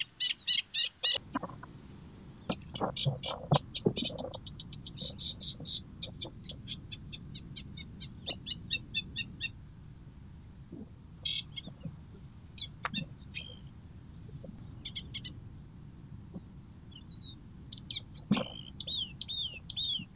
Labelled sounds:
African Reed Warbler (Acrocephalus baeticatus)
- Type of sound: call